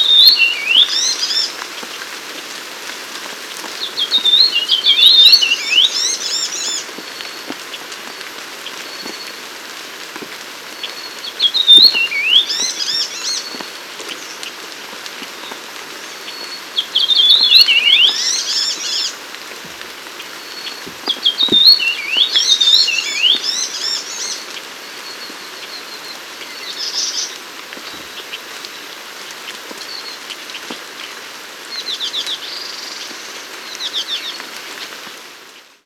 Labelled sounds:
Mountain Fulvetta (Alcippe peracensis)
- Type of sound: song